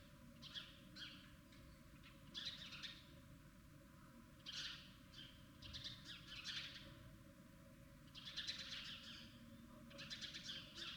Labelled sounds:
House Sparrow (Passer domesticus)